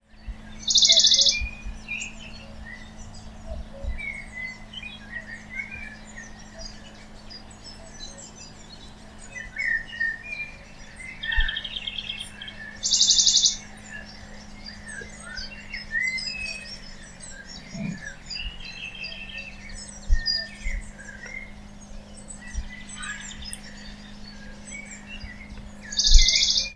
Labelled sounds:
Western Bonelli's Warbler (Phylloscopus bonelli)
- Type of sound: song
- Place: Arrondissement du Blanc (near Saint-Michel-en-Brenne), Indre, Centre-Val de Loire, France
- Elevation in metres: 100
- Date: 2022-05-27 13:30